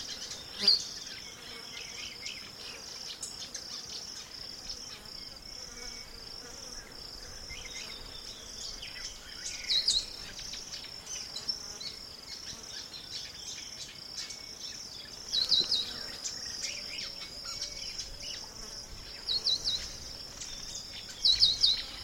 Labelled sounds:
African Pied Wagtail (Motacilla aguimp)
- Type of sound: song
- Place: Brindavan River Camp, Zambezi River, Zambia
- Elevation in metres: 360
- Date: 2012-12-30 18:00
- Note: Occasional along the banks of the Zambezi River